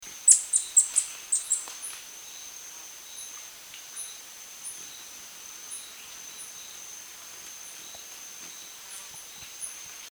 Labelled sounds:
Green-naped Tanager (Tangara fucosa)
- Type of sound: call
- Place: Cerro Pirre (ridge), Panama
- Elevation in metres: 1100
- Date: 2016-12-14
- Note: 95% certain. bird not actively seen vocalizing. some other birds were around as well